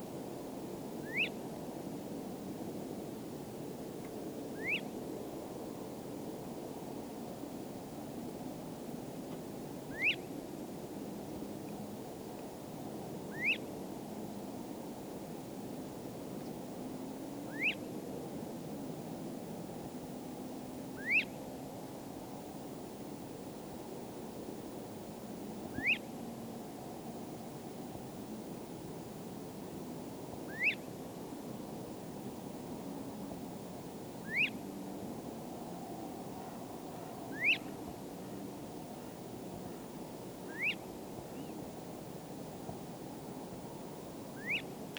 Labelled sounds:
LeConte's Thrasher (Toxostoma lecontei)
- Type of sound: call
- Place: Ave. B and 50th West, Lancaster, Los Angeles County, California, United States
- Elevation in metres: 700
- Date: 2014-02-02 09:00
- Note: Natural vocalizations by a bird perched in the open at a range of about 15 meters. The bird was on top of a bush. Seen very well and photographed. Habitat: western Mojave Desert with atriplex, sage, and other bushes adjacent to areas cleared for agricultural fields. Equipment: Olympus LS-10S equipped with a Sennheiser MKE-400 short shotgun microphone. Modifications to the file: cropped at the beginning